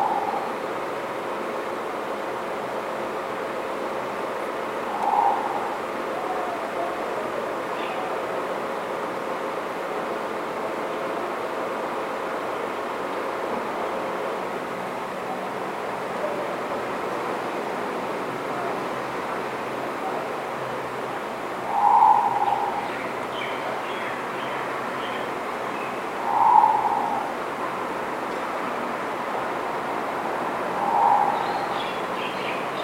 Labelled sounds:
Zebra Dove (Geopelia striata)
- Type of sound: call
- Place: West Coast Area, Singapore
- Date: 2018-04-21 17:28